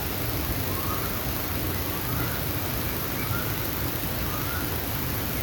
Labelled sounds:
Black-throated Loon (Gavia arctica)
- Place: Haninge Municipality, Stockholms län, Sweden
- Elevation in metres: 10
- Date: 2021-06-05 23:00